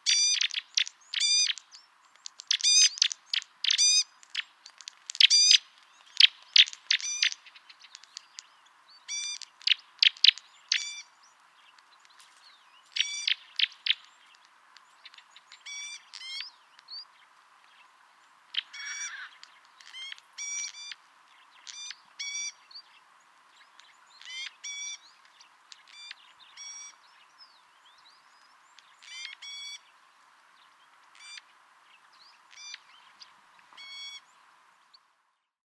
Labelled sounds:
Grey-backed Camaroptera (Camaroptera brevicaudata)
- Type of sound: song